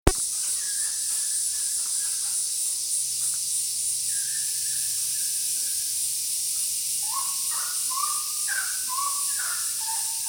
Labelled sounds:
Grey-cowled Wood Rail (Aramides cajaneus)
- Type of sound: call
- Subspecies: cajaneus
- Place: Wilson Botanical Garden, Las Cruces, Puntaneras, Costa Rica
- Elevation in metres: 1000
- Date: 2019-03-06 11:30